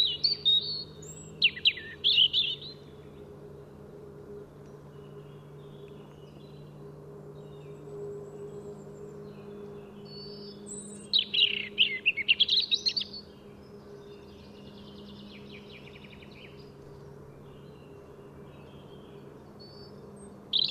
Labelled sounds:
European Robin (Erithacus rubecula)
- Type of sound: song